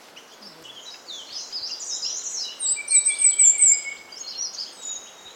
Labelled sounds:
Chestnut-crowned Warbler (Phylloscopus castaniceps)
- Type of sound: song
- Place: New Khellong, Eaglenest, Arunachal Pradesh, India
- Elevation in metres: 1200
- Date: 2017-03-05 14:00
- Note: Below Sessni at 1000m